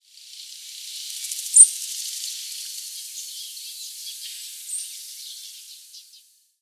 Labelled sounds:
Island Thrush (Turdus poliocephalus)
- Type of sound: flight call
- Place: Mount Data, Luzon, Philippines
- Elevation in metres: 2250
- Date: 2024-03-27 06:29